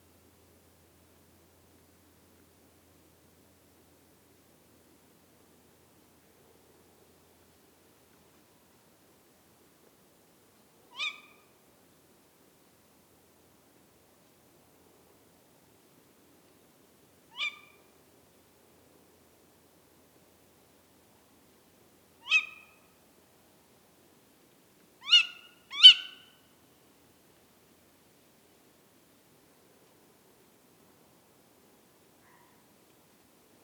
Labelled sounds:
Tawny Owl (Strix aluco)
- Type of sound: call